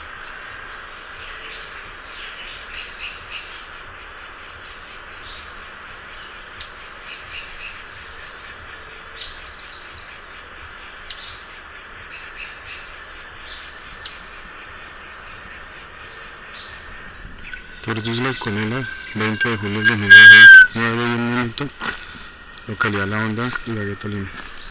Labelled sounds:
Pale-breasted Thrush (Turdus leucomelas)
- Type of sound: song